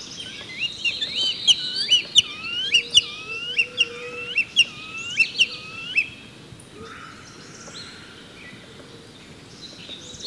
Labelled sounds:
Strong-billed Woodcreeper (Xiphocolaptes promeropirhynchus)
- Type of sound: song